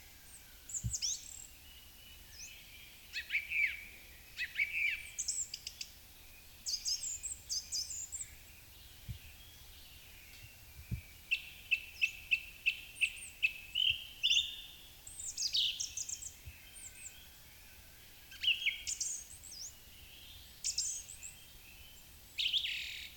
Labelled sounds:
Song Thrush (Turdus philomelos)
- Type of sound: song